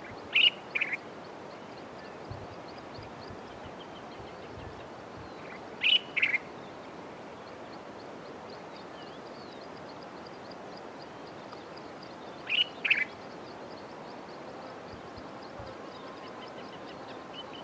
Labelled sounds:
Cape Bulbul (Pycnonotus capensis)
- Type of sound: song